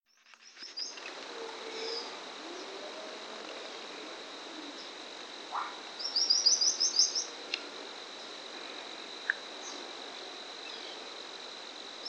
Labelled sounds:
Creamy-bellied Gnatcatcher (Polioptila lactea)
- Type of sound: song
- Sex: male
- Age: adult
- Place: Rio do Oeste, State of Santa Catarina, Brazil
- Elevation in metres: 440
- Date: 2022-07-17 09:00